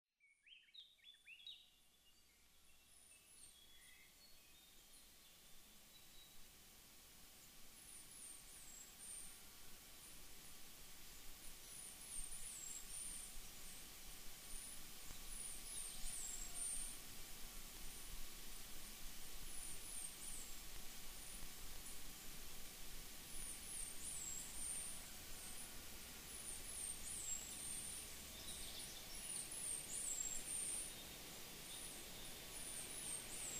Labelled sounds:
Chestnut-capped Brushfinch (Arremon brunneinucha)
- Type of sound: song
- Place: Cerro del Huitepec, San Cristobal de las Casas, Chiapas, Mexico
- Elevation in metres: 2600
- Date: 2010-01-21 06:31